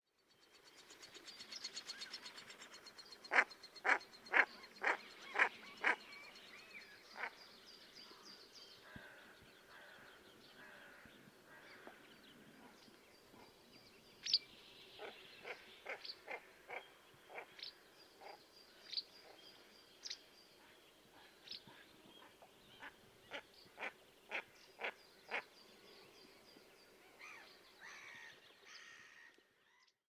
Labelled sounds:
Red-breasted Merganser (Mergus serrator)
- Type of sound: call, flight call
- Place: Robertsfors Ö, Robertsfors Municipality, Västerbottens län, Sweden
- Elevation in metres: 0
- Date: 2021-07-03 03:00